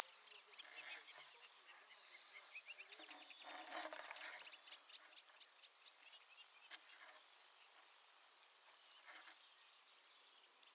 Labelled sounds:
Zitting Cisticola (Cisticola juncidis)
- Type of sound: song
- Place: Baie de Goulven, Finistère, France
- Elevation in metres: 0
- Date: 2021-05-29 09:00